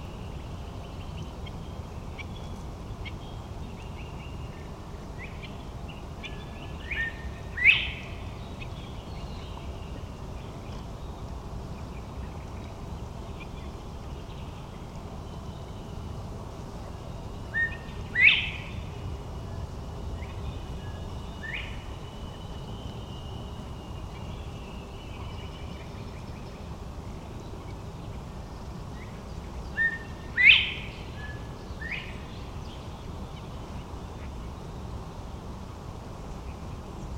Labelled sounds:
Northern Bobwhite (Colinus virginianus)
- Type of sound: song